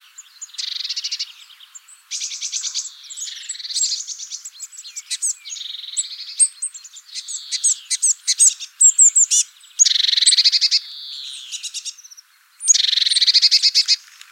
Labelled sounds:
Eurasian Blue Tit (Cyanistes caeruleus)
- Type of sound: (angry) alarm
- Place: Augsburg, Bavarian Swabia, Bavaria, Germany
- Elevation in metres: 500
- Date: 2014-02-23 09:00